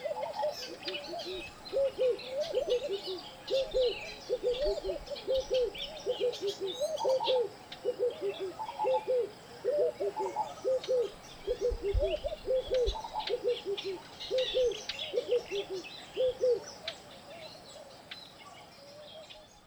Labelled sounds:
Red-eyed Dove (Streptopelia semitorquata)
- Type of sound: song